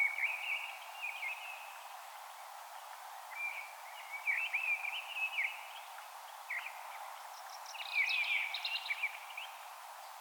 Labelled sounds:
Mistle Thrush (Turdus viscivorus)
- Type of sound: song